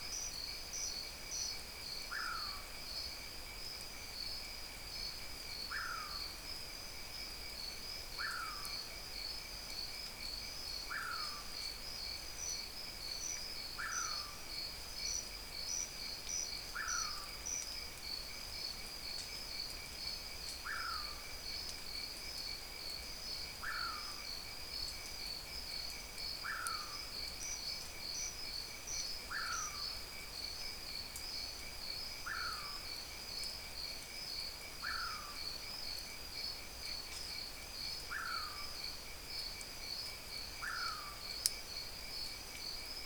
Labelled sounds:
Ocellated Poorwill (Nyctiphrynus ocellatus)
- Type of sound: song